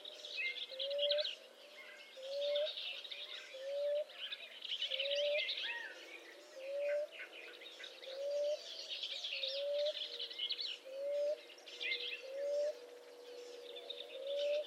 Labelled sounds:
Common Ground Dove (Columbina passerina)
- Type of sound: song